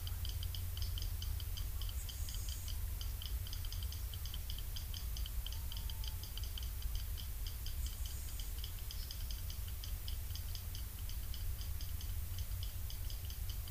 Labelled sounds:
Yellow Rail (Coturnicops noveboracensis)
- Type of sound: song